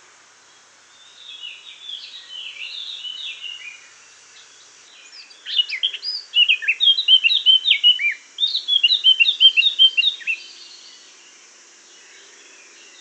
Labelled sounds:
Eurasian Blackcap (Sylvia atricapilla)